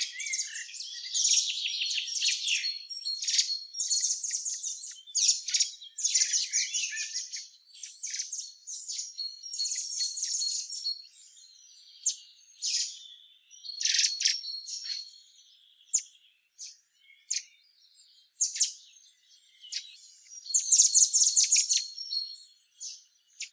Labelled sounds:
Common Blackbird (Turdus merula)
- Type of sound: calls of fledglings